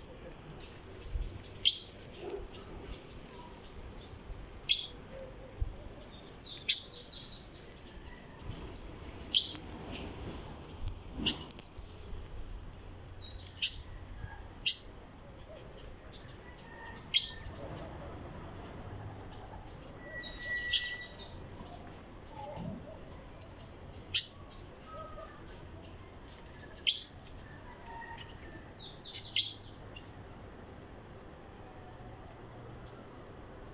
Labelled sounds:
Compact Weaver (Ploceus superciliosus)